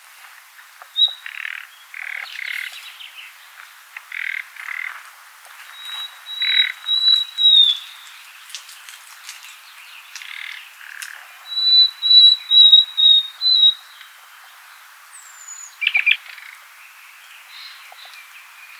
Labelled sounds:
Common Nightingale (Luscinia megarhynchos)
- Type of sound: call, various calls
- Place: Hyères, Var, Provence-Alpes-Côte d'Azur, France
- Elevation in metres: 40
- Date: 2017-04-26 08:00